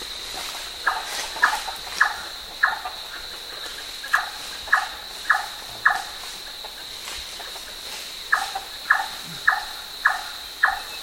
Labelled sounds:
Large-tailed Nightjar (Caprimulgus macrurus)
- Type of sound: call
- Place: Tmat Boey, Preah Vihear Province, Cambodia
- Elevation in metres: 70
- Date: 2015-02-08 18:30